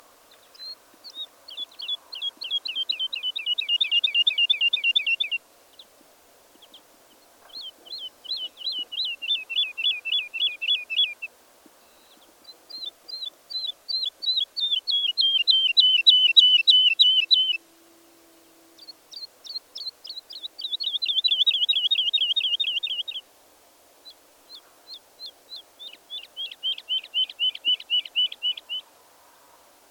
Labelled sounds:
Woodlark (Lullula arborea)
- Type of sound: song
- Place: Trévillach, Pyrénées-Orientales, Occitanie, France
- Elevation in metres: 600
- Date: 2019-04-01 09:00